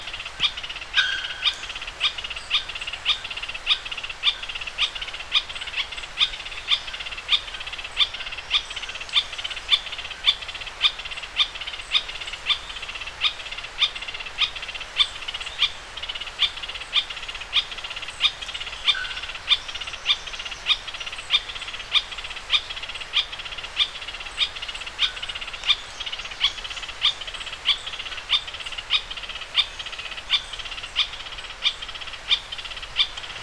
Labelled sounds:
Rufous-capped Spinetail (Synallaxis ruficapilla)
- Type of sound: song
- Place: Ubatuba - Pica Pau area, Sao Paulo, Brazil
- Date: 2004-07-25 08:30
- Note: ID certainty 100%. (Archiv. tape 324 side A track 10 seq. A)